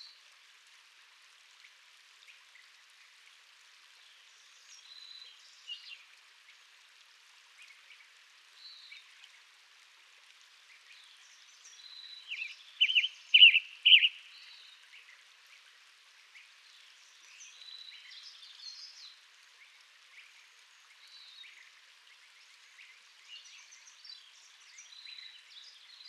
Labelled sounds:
Western Tanager (Piranga ludoviciana)
- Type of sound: song